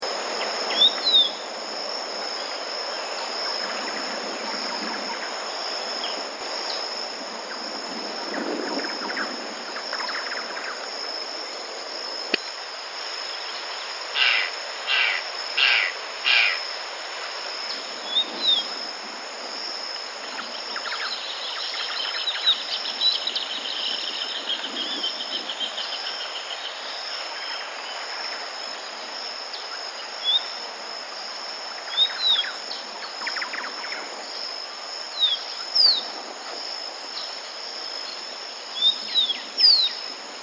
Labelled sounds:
Tawny-bellied Seedeater (Sporophila hypoxantha)
- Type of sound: song
- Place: Near Trinidad, along the road to Santa Cruz, Beni, Bolivia
- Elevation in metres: 125
- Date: 1997-02-19 8:00